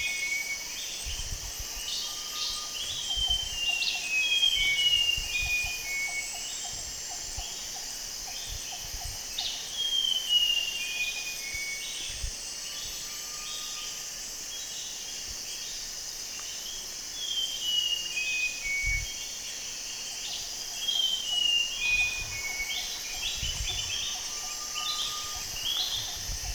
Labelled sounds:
Moustached Babbler (Malacopteron magnirostre)